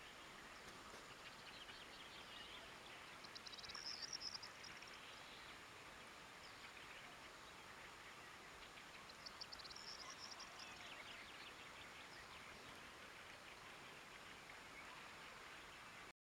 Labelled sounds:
Corn Bunting (Emberiza calandra)
- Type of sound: song